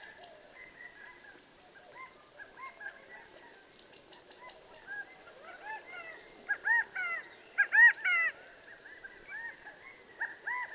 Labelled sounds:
California Quail (Callipepla californica)